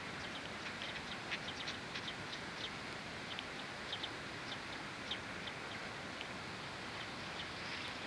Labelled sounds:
Northern Shoveler (Spatula clypeata)
- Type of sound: call, flight call, nocturnal flight call
- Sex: male
- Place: Arrondissement de Quimper (near Pont-Croix), Finistère, Bretagne, France
- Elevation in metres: 0
- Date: 2024-01-25 00:30